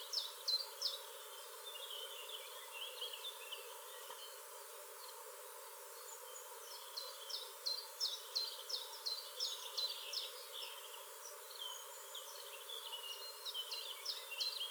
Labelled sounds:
Common Chiffchaff (Phylloscopus collybita)
- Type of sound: song